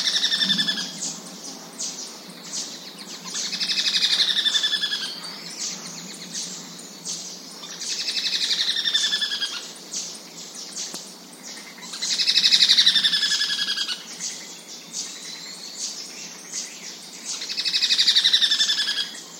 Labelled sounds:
Striped Treehunter (Thripadectes holostictus)
- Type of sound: song